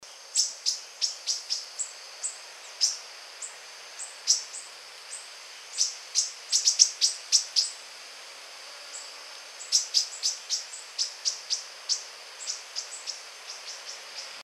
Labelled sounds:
Magnificent Sunbird (Aethopyga magnifica)
- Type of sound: call
- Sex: male
- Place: Nug-As Forest, Alcoy, Cebu, Central Visayas, Philippines
- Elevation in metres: 750
- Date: 2020-03-02 16:45